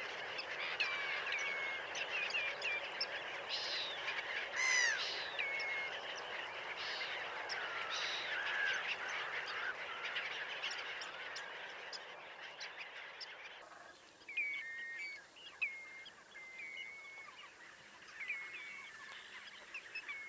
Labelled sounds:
Common Redshank (Tringa totanus)
- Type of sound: call